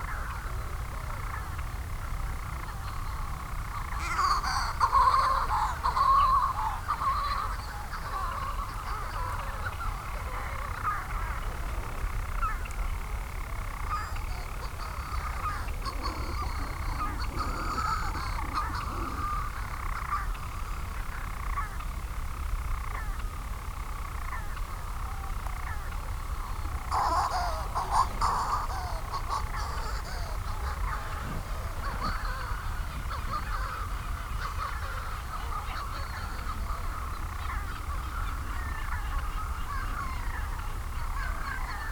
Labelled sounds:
Manx Shearwater (Puffinus puffinus)